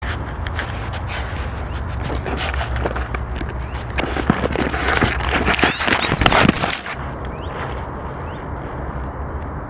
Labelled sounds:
Common Chiffchaff (Phylloscopus collybita)
- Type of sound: alarm call
- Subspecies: abietinus
- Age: juvenile, nestling
- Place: Botanicheskiy sad (near Cheboksary), Gorod Cheboksary, Chuvashia, Russian Federation
- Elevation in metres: 180
- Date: 2021-08-06 10:00